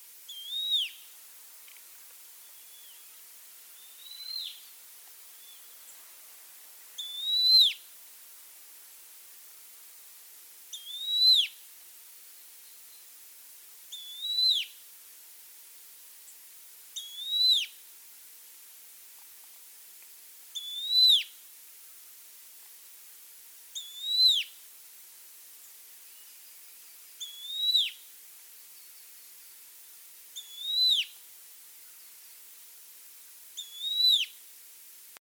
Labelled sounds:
Stripe-backed Antbird (Myrmorchilus strigilatus)
- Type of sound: call